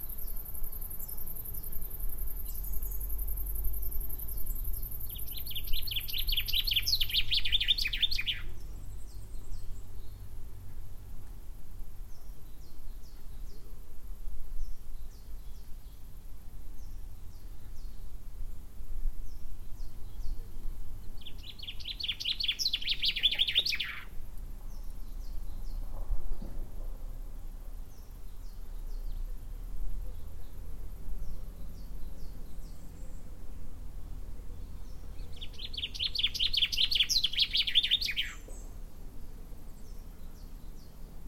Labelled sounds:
Common Chaffinch (Fringilla coelebs)
- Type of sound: call, song
- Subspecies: canariensis
- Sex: male
- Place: La Caldera, Aguamansa (La Orotava), Tenerife, Canary Islands, Spain
- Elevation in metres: 1200
- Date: 2019-05-08 19:30
- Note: The same male of a previous recording